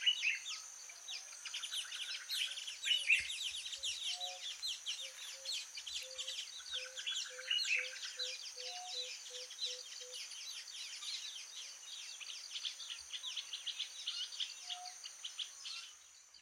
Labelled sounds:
Black-and-white Mannikin (Spermestes bicolor)
- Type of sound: call